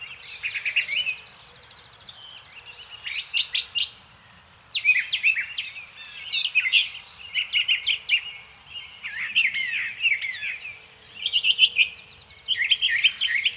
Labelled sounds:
Brown Thrasher (Toxostoma rufum)
- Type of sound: song